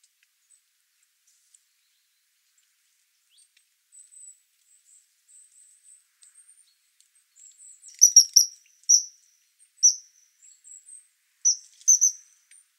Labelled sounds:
Common Kingfisher (Alcedo atthis)
- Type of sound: call